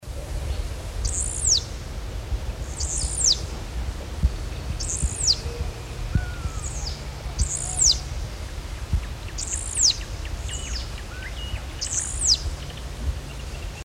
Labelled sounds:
Blue-black Grassquit (Volatinia jacarina)
- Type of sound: song
- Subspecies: peruviensis
- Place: Loja: 2 km SW Catamayo (La Toma), Ecuador
- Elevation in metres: 1250
- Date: 2003-03-24